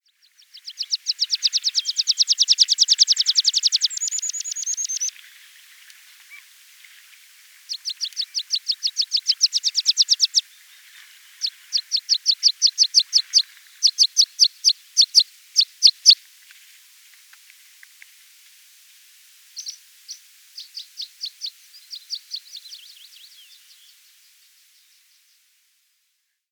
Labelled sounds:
European Rock Pipit (Anthus petrosus)
- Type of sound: song
- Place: Træna, Nordland, Norway
- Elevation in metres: 0
- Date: 2015-05-23 05:00